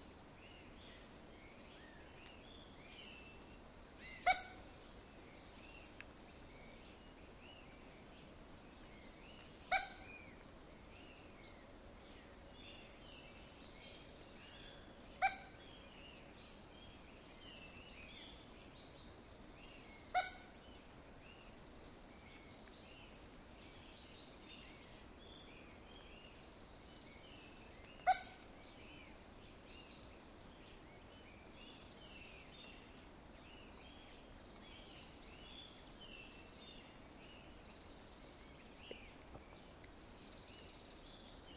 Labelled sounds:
Chestnut-throated Huet-huet (Pteroptochos castaneus)
- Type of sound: call